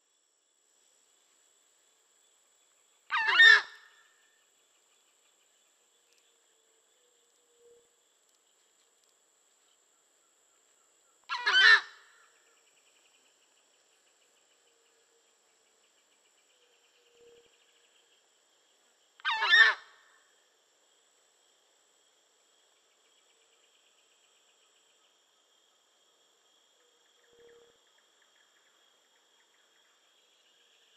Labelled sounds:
Southern Screamer (Chauna torquata)